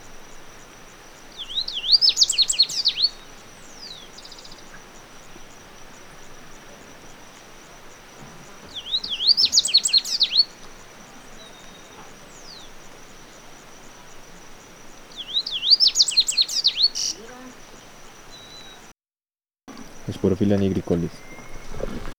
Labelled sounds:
Yellow-bellied Seedeater (Sporophila nigricollis)
- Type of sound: song
- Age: adult
- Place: Pava Negra Nature Reserve - Florencia, Caquetá., Colombia
- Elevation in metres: 1400
- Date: 2023-08-21 16:00